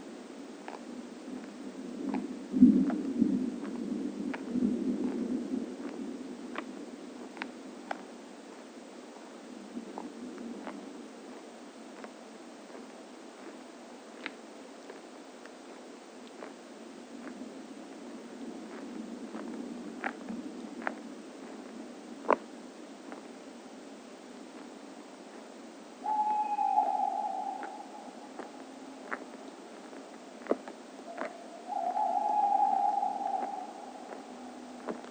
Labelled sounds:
Tawny Owl (Strix aluco)
- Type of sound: call